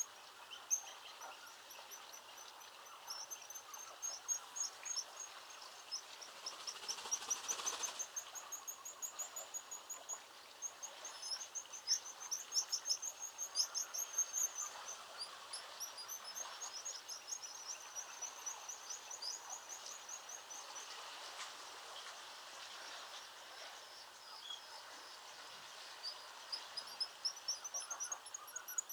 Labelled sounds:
Black Guillemot (Cepphus grylle)